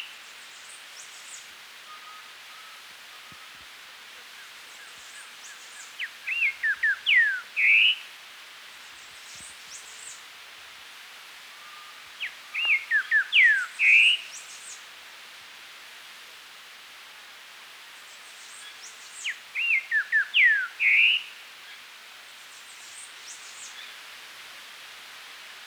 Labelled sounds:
Blue-grey Saltator (Saltator coerulescens)